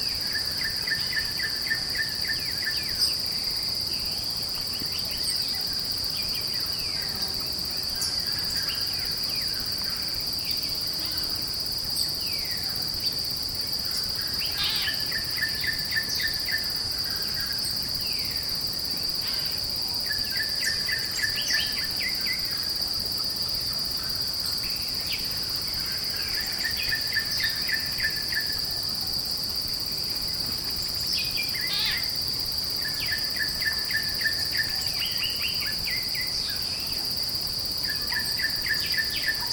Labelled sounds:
Blue-grey Saltator (Saltator coerulescens)